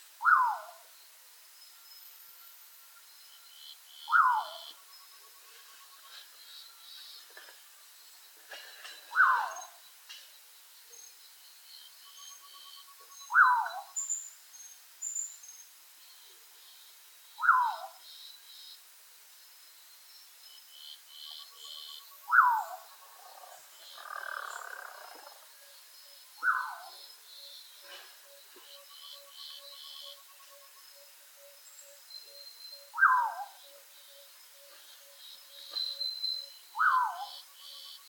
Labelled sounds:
Pauraque (Nyctidromus albicollis)
- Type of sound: song